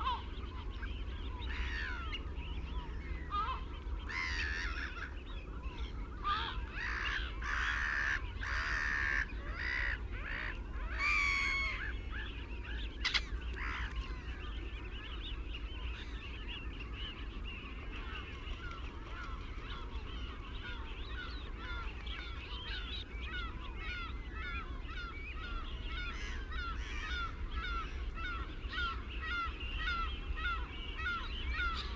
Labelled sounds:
Black-headed Gull (Chroicocephalus ridibundus)
- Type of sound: call